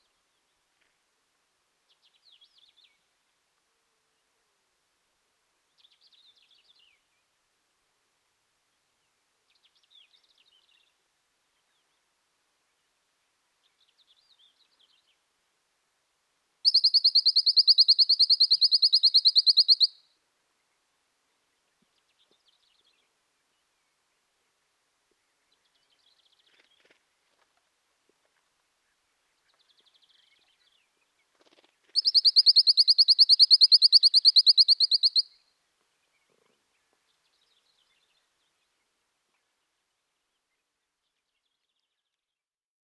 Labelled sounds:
Pleske's Ground Jay (Podoces pleskei)